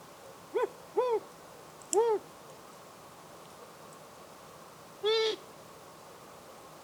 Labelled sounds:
Long-eared Owl (Asio otus)
- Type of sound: call
- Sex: female
- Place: Chassey, Côte-d'Or, Bourgogne-Franche-Comté, France
- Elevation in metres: 320
- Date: 2023-04-09 03:31